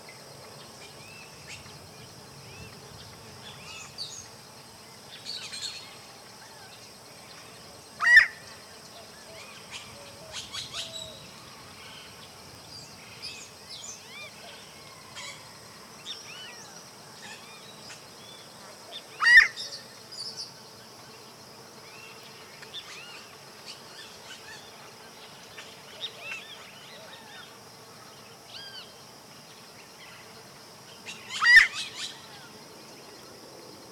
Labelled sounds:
Elegant Quail (Callipepla douglasii)
- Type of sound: song